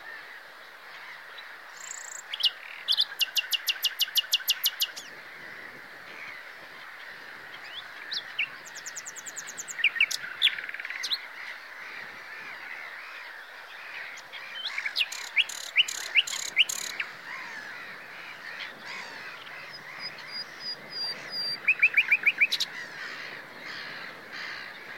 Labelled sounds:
Common Nightingale (Luscinia megarhynchos)
- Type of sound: song